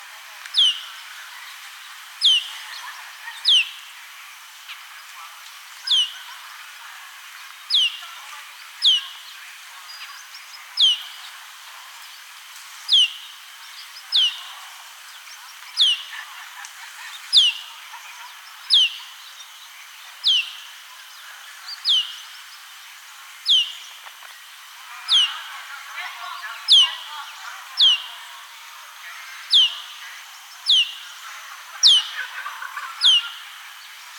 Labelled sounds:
Asian Glossy Starling (Aplonis panayensis)
- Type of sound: song
- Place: Ubin, Singapore
- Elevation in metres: 20
- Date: 2020-11-22 11:18
- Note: Solitary bird calling from a bare tree near a fruiting tree. After a few minutes, 4 birds joined the calling bird and it immediately stopped. They thereafter flew towards the fruiting tree to feed